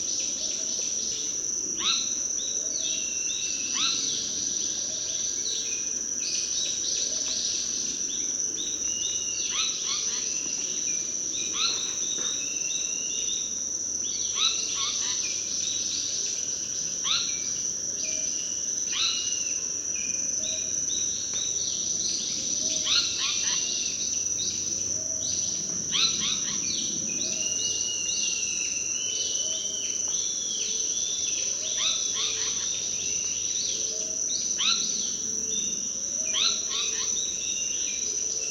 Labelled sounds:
Japanese Paradise Flycatcher (Terpsiphone atrocaudata)